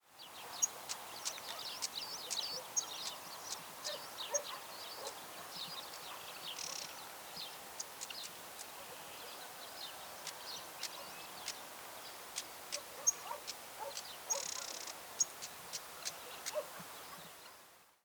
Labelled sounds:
Canary Islands Stonechat (Saxicola dacotiae)
- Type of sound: alarm call
- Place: Maxorata (near La Oliva), Las Palmas, Canarias, Spain
- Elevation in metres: 220
- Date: 2016-04-20 08:00